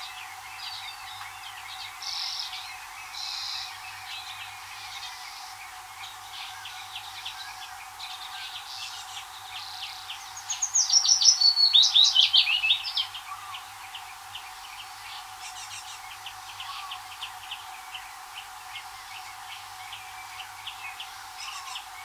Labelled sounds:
Willow Warbler (Phylloscopus trochilus)
- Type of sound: song